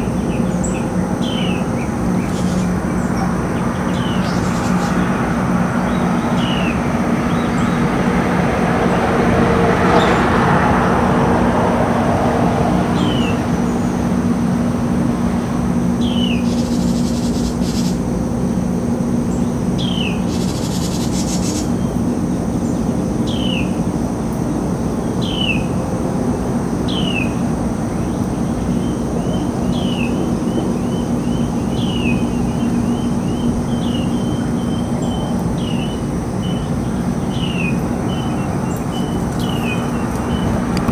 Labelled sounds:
Carolina Wren (Thryothorus ludovicianus)
- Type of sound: call